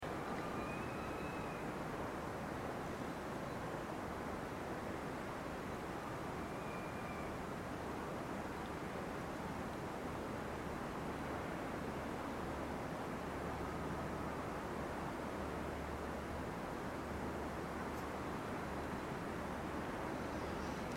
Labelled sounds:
Northern Saw-whet Owl (Aegolius acadicus)
- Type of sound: alarm call, call
- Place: Nags Head, Dare County, North Carolina, United States
- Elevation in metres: 2
- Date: 2019-02-17 18:12